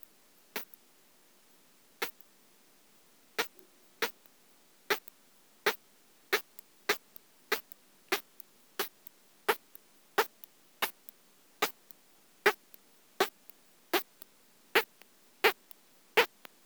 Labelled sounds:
Large Speckled Bush-cricket (Isophya pyrenaea)
- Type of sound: calling song